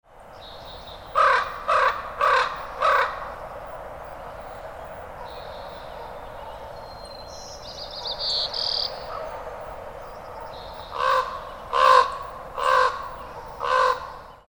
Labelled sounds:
Northern Raven (Corvus corax)
- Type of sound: call
- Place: Sidney Rd SW, Kitsap Co., WA, United States
- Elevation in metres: 119
- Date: 2009-06-24 6:53